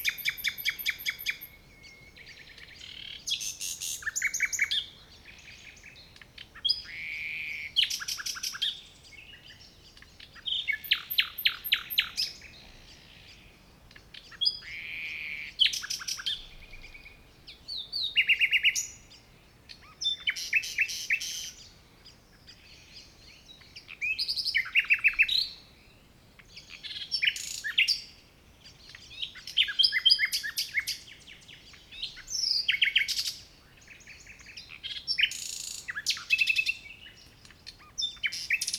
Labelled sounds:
Common Nightingale (Luscinia megarhynchos)
- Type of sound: song